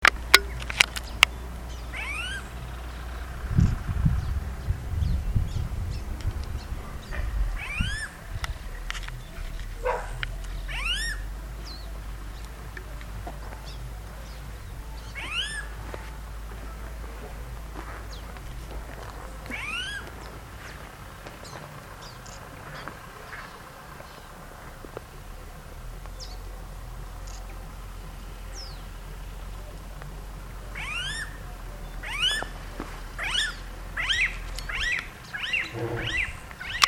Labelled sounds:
Smooth-billed Ani (Crotophaga ani)
- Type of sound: call
- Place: Girardot, Cundinamarca, Colombia
- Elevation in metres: 290
- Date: 2015-08-05 08:30